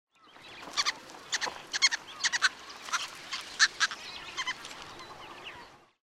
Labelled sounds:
Black-billed Wood Hoopoe (Phoeniculus somaliensis)